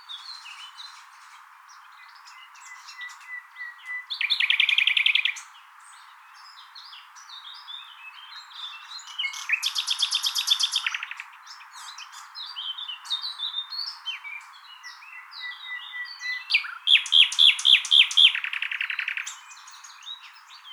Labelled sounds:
Common Nightingale (Luscinia megarhynchos)
- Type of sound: song